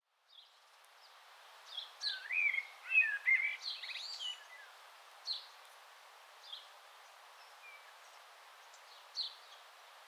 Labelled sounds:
Common Blackbird (Turdus merula)
- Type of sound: song
- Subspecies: intermedius
- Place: Yakhchi Mina, Darvoz, Gorno-Badakhshan Autonomous Province, Tajikistan
- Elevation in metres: 1100
- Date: 2022-06-15 17:00